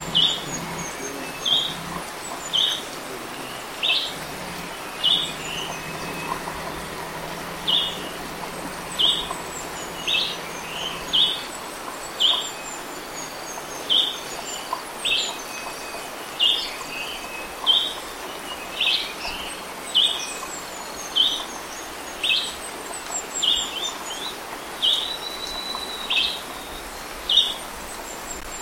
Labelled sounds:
Olive-chested Flycatcher (Myiophobus cryptoxanthus)
- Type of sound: song
- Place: Abra Patricia, San Martin, Peru
- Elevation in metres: 1800
- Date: 2014-05-17 10:00